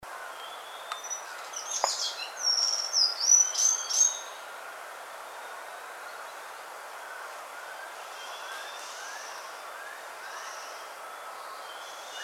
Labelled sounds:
White-gorgeted Flycatcher (Anthipes monileger)
- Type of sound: song
- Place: Gaoligongshan National Nature Reserve, China
- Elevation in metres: 1800
- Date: 2002-06-26 10:10